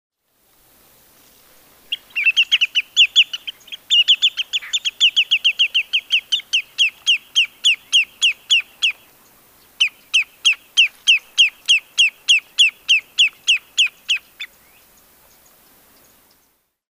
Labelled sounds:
Lesser Yellowlegs (Tringa flavipes)
- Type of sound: flight call
- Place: River Lakes Conservation Area near Viera, Brevard Co, Florida, United States
- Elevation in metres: 0
- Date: 2018-11-29 09:32
- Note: one in flight with a Stilt Sandpiper